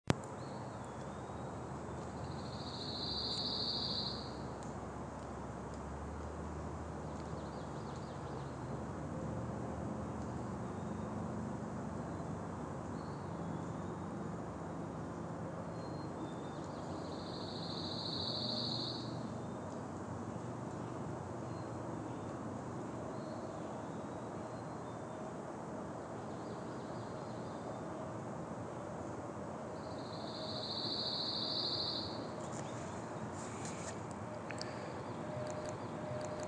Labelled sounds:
Pine Warbler (Setophaga pinus)
- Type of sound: song
- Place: Millbury, Worcester, Massachusetts, United States
- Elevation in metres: 120
- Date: 2013-06-05 06:05
- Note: Traffic Background Noise, No playback used, bird was heard hiking up trail, mixed forest with areas of lost of pines, Temps were high 40s under partly cloudy conditions